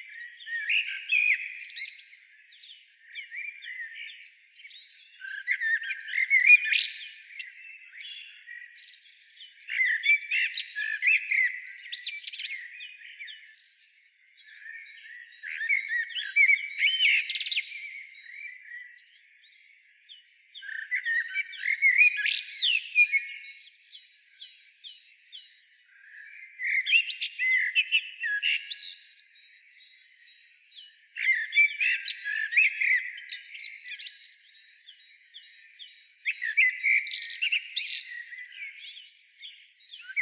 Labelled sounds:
Common Blackbird (Turdus merula)
- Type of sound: song